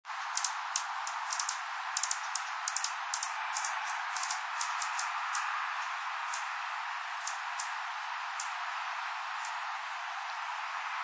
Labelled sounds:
Anna's Hummingbird (Calypte anna)
- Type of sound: call
- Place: Swan Lake, Victoria, British Columbia, Canada
- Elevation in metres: 15
- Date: 2010-12-11 11:00
- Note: Calls given while mobbing a Northern Saw-whet Owl